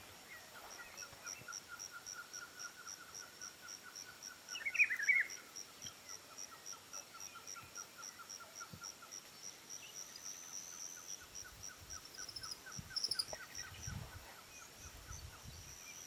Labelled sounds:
Blue-crowned Trogon (Trogon curucui)
- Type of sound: song
- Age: adult
- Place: Porto Franco, Maranhão Ecopousada Brasil, Brazil
- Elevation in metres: 280
- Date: 2022-12-01 7:01
- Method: in the hand